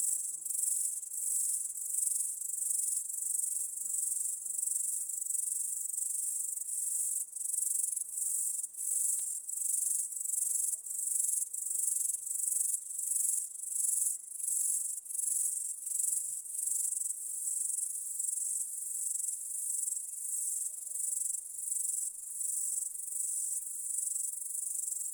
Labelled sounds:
Calabrian Green Bush-cricket (Tettigonia silana)
- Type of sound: calling song